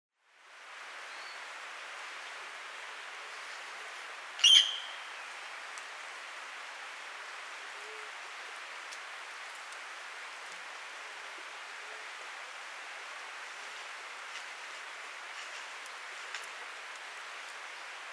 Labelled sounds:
Giant Cowbird (Molothrus oryzivorus)
- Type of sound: call
- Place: Refugio Los Volcanes, Bolivia
- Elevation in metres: 1100
- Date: 2016-09-06 12:00
- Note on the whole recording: Natural calls given from a bird near oropendola nesting colony near lodge clearing